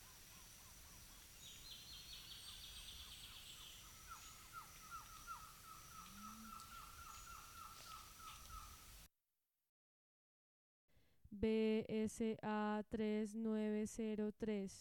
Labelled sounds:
Green-backed Trogon (Trogon viridis)